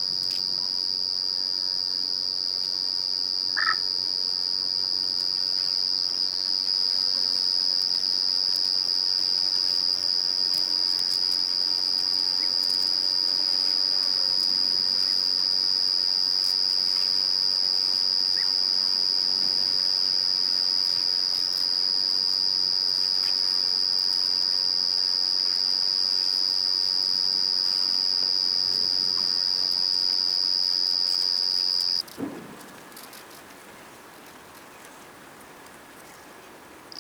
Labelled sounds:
Striped Marsh-cricket (Pteronemobius lineolatus)
- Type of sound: calling song